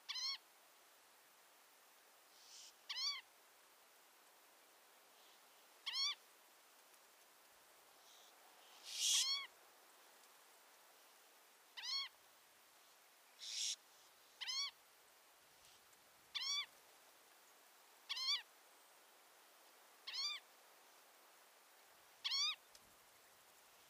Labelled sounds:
Green-tailed Towhee (Pipilo chlorurus)